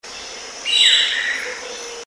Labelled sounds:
Rufous Piha (Lipaugus unirufus)
- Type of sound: song
- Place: Bosque del Rio Tigre Lodge, Osa Peninsula, Costa Rica
- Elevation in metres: 130
- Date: 2014-01-22 10:30